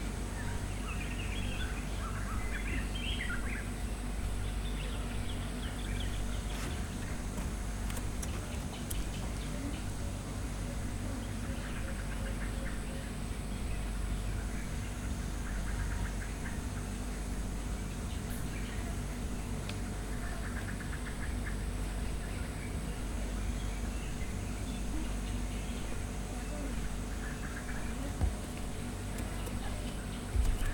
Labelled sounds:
Little Greenbul (Eurillas virens)
- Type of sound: song
- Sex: male
- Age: adult
- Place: Mangrove adyacent to the hotel, Hotel Gites de Kribi, Cameroon
- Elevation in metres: 10
- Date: 2019-03-20 08:00
- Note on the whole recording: Heard on the magrove probably from understory